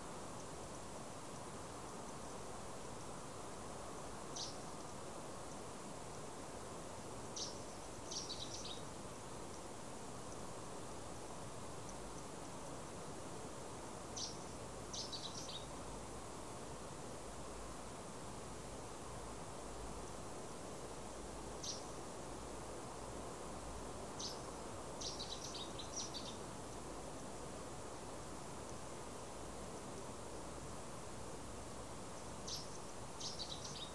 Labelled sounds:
Cetti's Warbler (Cettia cetti)
- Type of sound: song